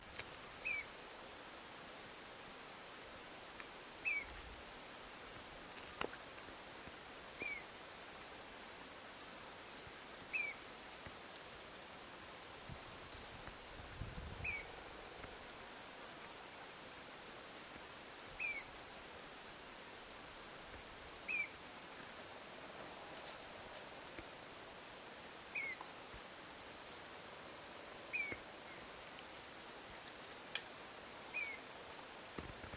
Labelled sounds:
Tumbes Tyrant (Tumbezia salvini)
- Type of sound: call
- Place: Loja: Zapotillo, Ecuador
- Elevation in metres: 170
- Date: 2015-11-12 08:00
- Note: In the scrub at the garbage dump. After playback of it's own call and Pacific Pygmy-Owl